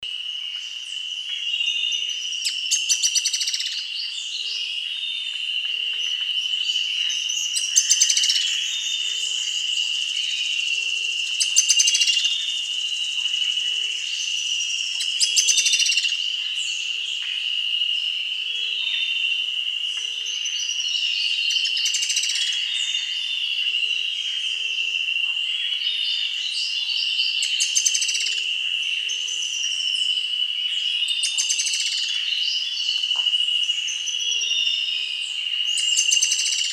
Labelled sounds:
Streak-capped Spinetail (Cranioleuca hellmayri)
- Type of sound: song
- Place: El Dorado Lodge, Santa Marta, Magdalena, Colombia
- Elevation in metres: 1900
- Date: 2019-06-02 05:35